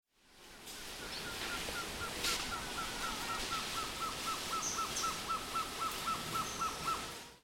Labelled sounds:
Gartered Trogon (Trogon caligatus)
- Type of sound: song
- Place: Reserva de Vida Silvestre El Armado, Olancho, Honduras
- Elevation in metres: 1900
- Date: 2013-05-08 15:30